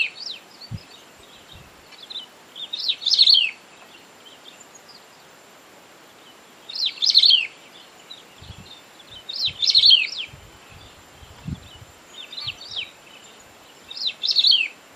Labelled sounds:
Black-throated Saltator (Saltatricula atricollis)
- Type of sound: song